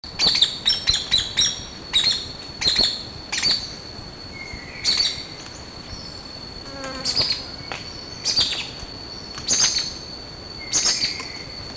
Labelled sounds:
Rufous Coucal (Centropus unirufus)
- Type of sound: call
- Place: Pagbilao, Quezon, Calabarzon, Philippines
- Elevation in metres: 170
- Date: 1985-04-13 11:00
- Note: Two birds creeping through dry palm leafs, growing 5m up on tree